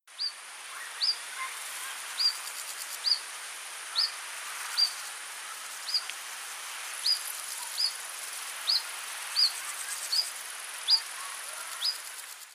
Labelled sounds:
Common Chiffchaff (Phylloscopus collybita)
- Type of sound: call
- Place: Eriskircher Ried Friedrichshafen, Germany
- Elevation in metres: 400
- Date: 2014-07-25 17:00